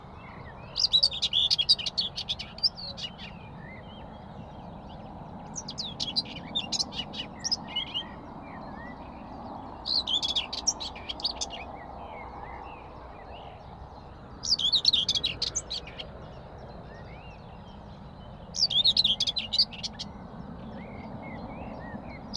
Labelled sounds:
Common Whitethroat (Curruca communis)
- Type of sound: song
- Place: Mykolaiv, Mykolaivs'kyi district, Lviv Oblast, Ukraine
- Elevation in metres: 280
- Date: 2023-04-28 05:30